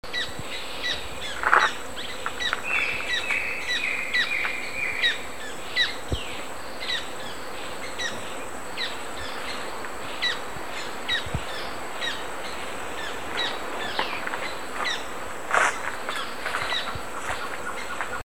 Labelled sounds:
White-flanked Antwren (Myrmotherula axillaris)
- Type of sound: call
- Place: near Brasso Seco, Northern Range, Trinidad & Tobago
- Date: 2007-04-08
- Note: score for a single call. two birds involved? nominate ssp